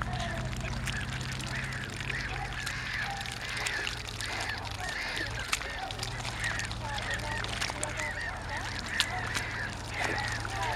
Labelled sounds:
Mute Swan (Cygnus olor)
- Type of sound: call